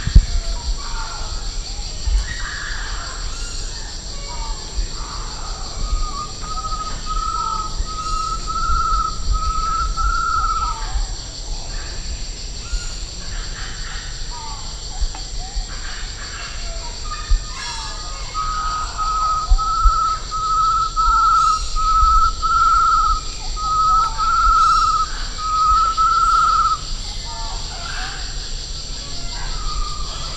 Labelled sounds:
Great Tinamou (Tinamus major)
- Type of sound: song